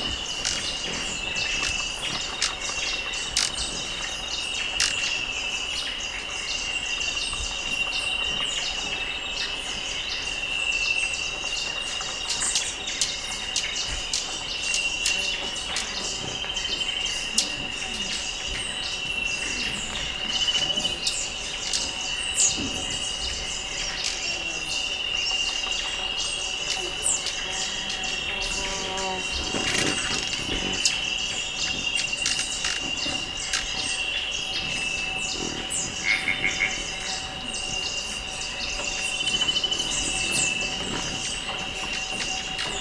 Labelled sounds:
Crowned Woodnymph (Thalurania colombica)
- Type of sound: song